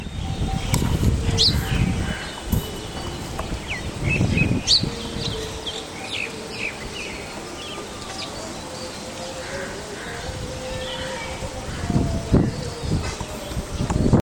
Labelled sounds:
House Sparrow (Passer domesticus)
- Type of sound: call
- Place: Durgapur, Bardhaman, West Bengal, India
- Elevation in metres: 80
- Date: 2014-04-16 11:30